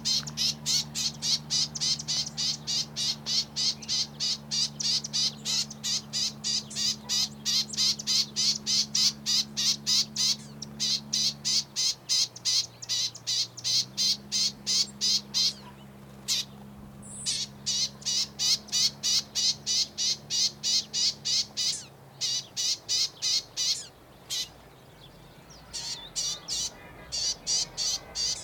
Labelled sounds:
Bell's Vireo (Vireo bellii)
- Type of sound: alarm call